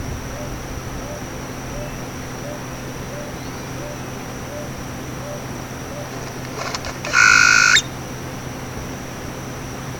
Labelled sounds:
Great-tailed Grackle (Quiscalus mexicanus)
- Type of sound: call?
- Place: Quintana Roo, Coba Ruins, Mexico
- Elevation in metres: 20
- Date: 1989-02-22